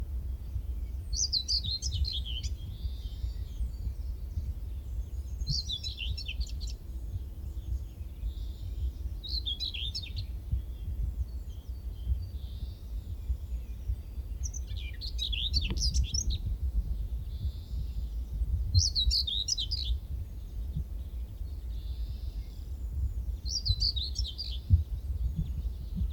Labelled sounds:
Common Whitethroat (Curruca communis)
- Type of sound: song
- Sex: male
- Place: Bergen, Bergen, Vestland, Norway
- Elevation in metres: 10
- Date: 2022-05-14 08:30